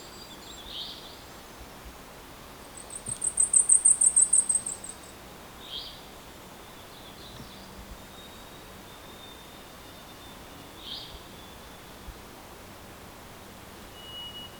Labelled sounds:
Blackpoll Warbler (Setophaga striata)
- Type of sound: song
- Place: Cedar Brook Road, Oxford County, Maine, United States
- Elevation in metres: 480
- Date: 2020-07-19 11:30
- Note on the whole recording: Unseen Blackpoll Warbler moving around conifers (Balsam and Spruce). Beware White-throated Sparrow blast at 1:29 (same bird as XC577493)